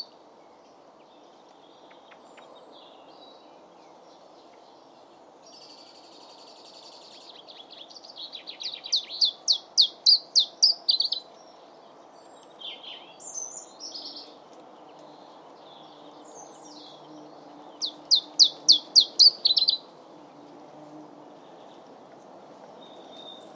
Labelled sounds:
Iberian Chiffchaff (Phylloscopus ibericus)
- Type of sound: song